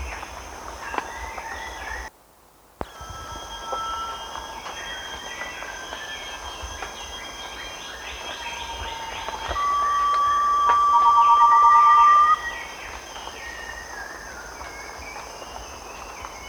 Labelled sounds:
Black-crowned Pitta (Erythropitta ussheri)
- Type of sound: song